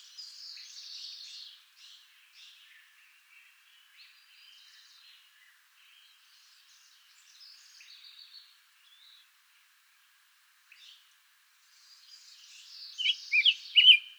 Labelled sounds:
Black-headed Grosbeak (Pheucticus melanocephalus)
- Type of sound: song